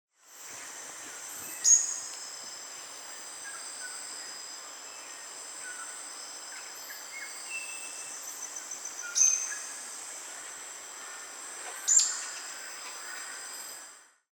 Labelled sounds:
Edwards's Fig Parrot (Psittaculirostris edwardsii)
- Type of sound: Calls
- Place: Near Idam village, West Sepik Province, Papua New Guinea
- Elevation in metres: 150
- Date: 2017-12-10 10:15
- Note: At apparent nest hollow